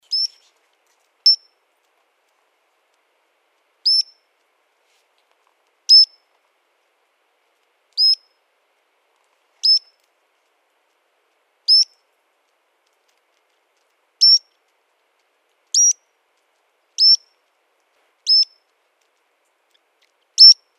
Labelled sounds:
White-chinned Thistletail (Asthenes fuliginosa)
- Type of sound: call
- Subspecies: plengei
- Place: Bosque Unchog, Huanuco, Peru
- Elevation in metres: 3500
- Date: 2009-12-11 15:00